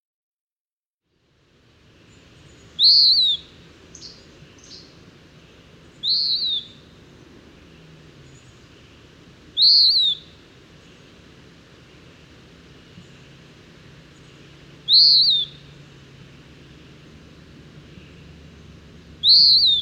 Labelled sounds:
Western Wood Pewee (Contopus sordidulus)
- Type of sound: song
- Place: Beatton Provincial Park, British Columbia, Canada
- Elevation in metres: 700
- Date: 2018-06-16 10:30
- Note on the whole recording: Calling from open perch in aspen trees along the ski trails